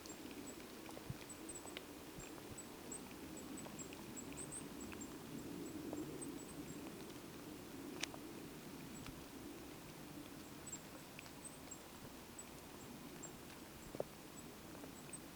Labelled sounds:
Goldcrest (Regulus regulus)
- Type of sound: call